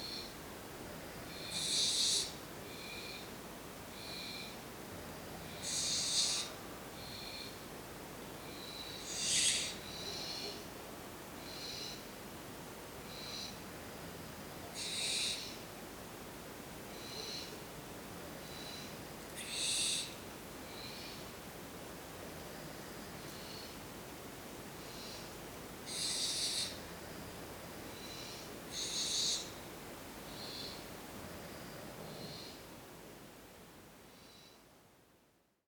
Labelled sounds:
Western Barn Owl (Tyto alba)